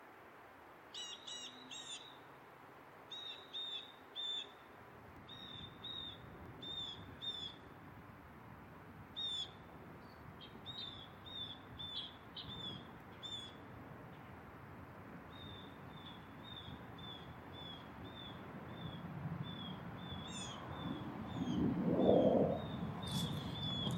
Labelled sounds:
Blue Jay (Cyanocitta cristata)
- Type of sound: call
- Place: Arlington National Cemetery, Arlington County, Virginia, United States
- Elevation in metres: 20
- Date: 2018-12-02 11:00